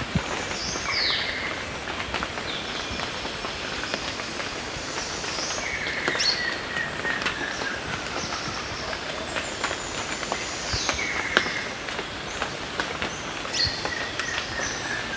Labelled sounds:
Plain-winged Antwren (Myrmotherula behni)
- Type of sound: call